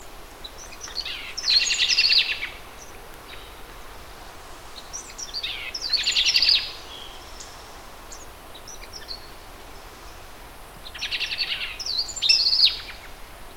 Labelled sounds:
House Wren (Troglodytes aedon)
- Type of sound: song
- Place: Cerro San Felipe (La Cumbre), Oaxaca 2600 -, Mexico
- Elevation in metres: 2800
- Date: 2001-03-11 06:30